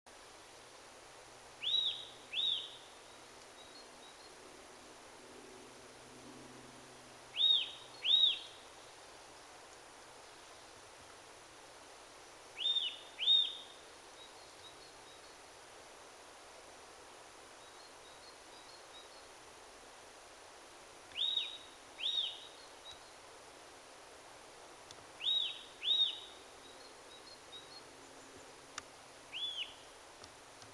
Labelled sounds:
Eurasian Nuthatch (Sitta europaea)
- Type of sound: call
- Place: La Teste-de-Buch, Gironde, Aquitaine, France
- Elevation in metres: 40